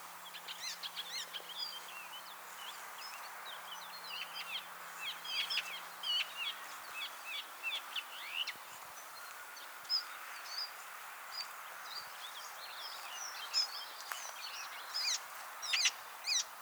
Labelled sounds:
Icterine Warbler (Hippolais icterina)
- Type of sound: imitation, song, mimicry/imitation
- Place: Vlamingveld, Jabbeke, Belgium
- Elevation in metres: 10
- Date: 2021-06-13 07:43